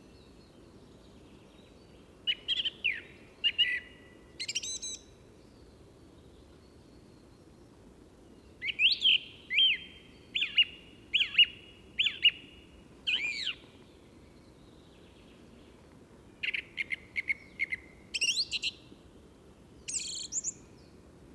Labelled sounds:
Song Thrush (Turdus philomelos)
- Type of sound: song